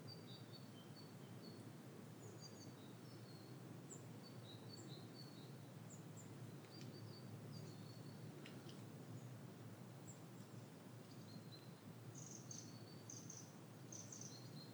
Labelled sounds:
Great Tit (Parus major)